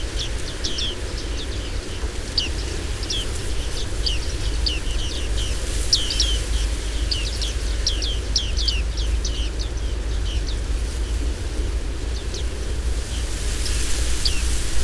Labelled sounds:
Bearded Reedling (Panurus biarmicus)
- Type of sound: call